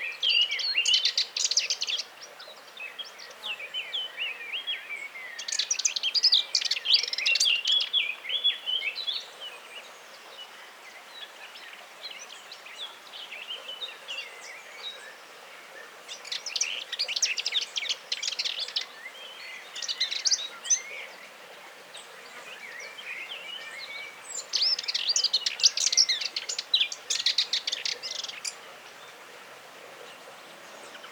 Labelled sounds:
Eastern Subalpine Warbler (Curruca cantillans)
- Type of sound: song